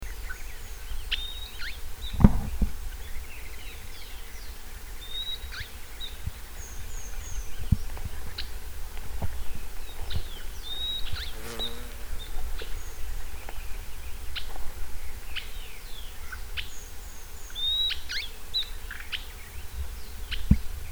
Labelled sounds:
Southern Beardless Tyrannulet (Camptostoma obsoletum)
- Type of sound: song
- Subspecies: obsoletum
- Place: Forestal Belga (Cruce Caballero), San Pedro, Misiones, Argentina
- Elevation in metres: 420
- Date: 2019-10-11 10:00